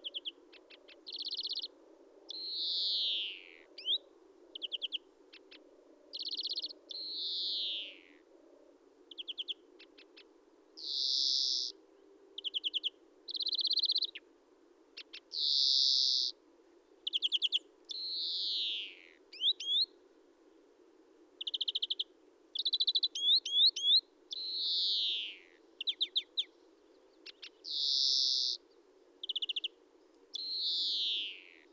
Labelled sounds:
European Greenfinch (Chloris chloris)
- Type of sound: song